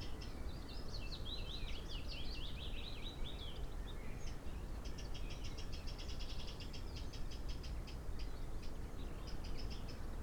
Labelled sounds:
Willow Warbler (Phylloscopus trochilus)
- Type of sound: song